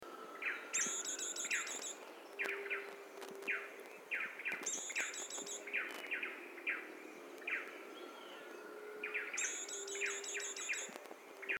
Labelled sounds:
White-throated Hummingbird (Leucochloris albicollis)
- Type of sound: song
- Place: Campos do Jordao, Sao Paulo State, Brazil
- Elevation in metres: 1600
- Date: 2010-08-27 07:30